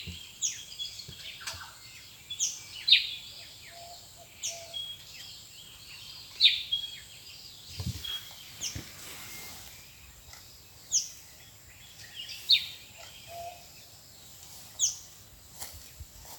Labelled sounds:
White-throated Honeyeater (Melithreptus albogularis)
- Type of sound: begging call
- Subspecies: albogularis
- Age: juvenile
- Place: Fogg Dam, Litchfield Municipality, Northern Territory, Australia
- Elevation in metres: 10
- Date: 2021-07-25 08:42
- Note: begging calls from fully-fledged juvenile foraging with adult